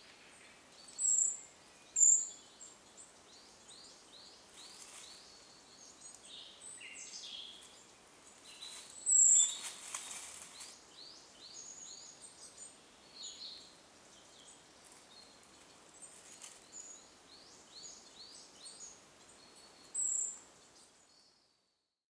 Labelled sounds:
Eurasian Treecreeper (Certhia familiaris)
- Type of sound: call